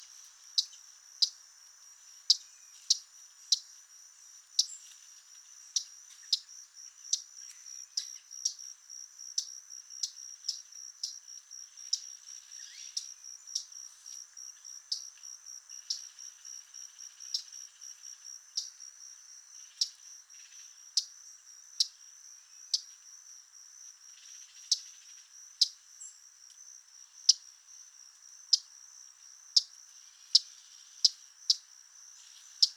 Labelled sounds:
MacGillivray's Warbler (Geothlypis tolmiei)
- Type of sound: call
- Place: Isla del Rey, Nayarit, San Blas, Nayarit, Mexico
- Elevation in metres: 10
- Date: 2019-02-01 10:00
- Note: wildtronics mono amplified tascam Dr05 Normalized and Aufilter in Audacity